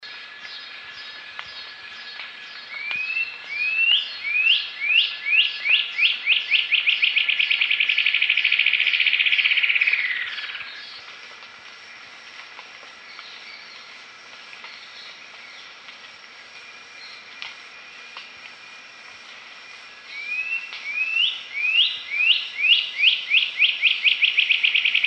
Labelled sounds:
Cinereous Antshrike (Thamnomanes caesius)
- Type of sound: song
- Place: Estação Ecológica de Murici, Murici, Alagoas, Brazil
- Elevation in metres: 580
- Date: 2004-03-11 9:20